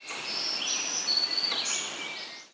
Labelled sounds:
Black-throated Green Warbler (Setophaga virens)
- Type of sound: song
- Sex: male
- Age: adult
- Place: Bad Fork Valley Overlook, Henderson Cty, North Carolina, United States
- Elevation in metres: 1000
- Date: 2020-06-23 6:01